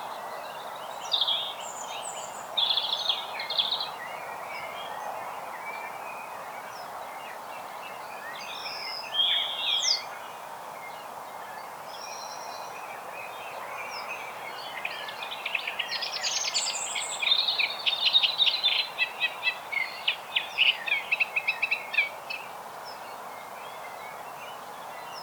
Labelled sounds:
Common Reed Bunting (Emberiza schoeniclus)
- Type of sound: call